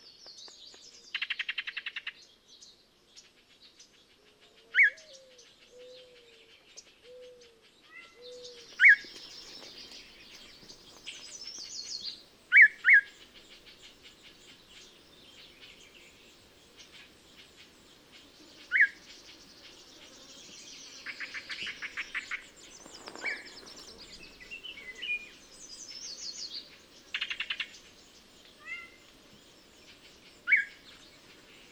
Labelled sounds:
Yellow-breasted Chat (Icteria virens)